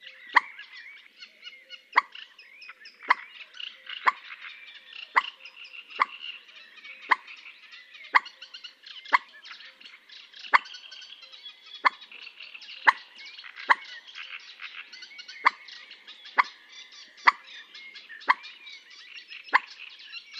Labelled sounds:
Common Moorhen (Gallinula chloropus)
- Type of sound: song